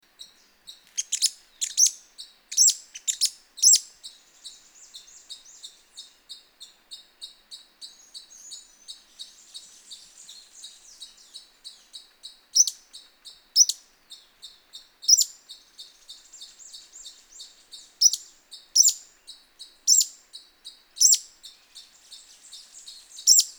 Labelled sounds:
Inca Flycatcher (Leptopogon taczanowskii)
- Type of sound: call
- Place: Bosque Shollet, Villa Rica-Oxapampa Road, Pasco, Peru
- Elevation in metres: 2000
- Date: 2011-09-28 08:50
- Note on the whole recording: response to playback; various vocalizations from a single bird loosely associated with a mixed species flock. The bird was located about mid-height in tall roadside second growth